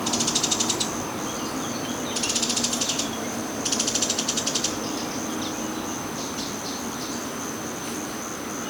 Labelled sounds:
Cetti's Warbler (Cettia cetti)
- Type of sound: alarm call
- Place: Santiago (near Tavira), Tavira, Faro, Portugal
- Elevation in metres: 10
- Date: 2019-07-12 11:23